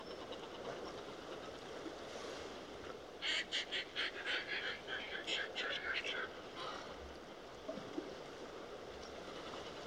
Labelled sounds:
Northern Fulmar (Fulmarus glacialis)
- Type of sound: call
- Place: Ballycotton, Cork, County Cork, Ireland
- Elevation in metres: 0
- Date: 2020-06-18 06:30
- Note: small colony recorded with calm sea sounds in background